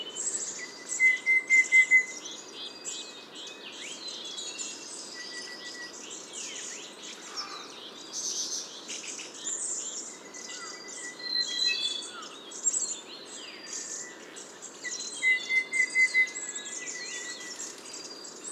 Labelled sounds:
Rufous-capped Babbler (Cyanoderma ruficeps)
- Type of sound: song
- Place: Nanheng, Taiwan
- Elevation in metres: 2100
- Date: 2020-06-17 07:30